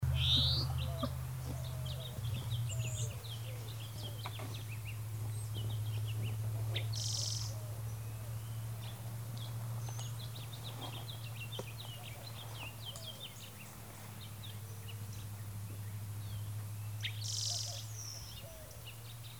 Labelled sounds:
Spotted Towhee (Pipilo maculatus)
- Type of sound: call, song
- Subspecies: oaxacae
- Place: 'Pollo Nino', MX-175, Oaxaca, Mexico
- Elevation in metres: 1825
- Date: 2007-03-01 07:50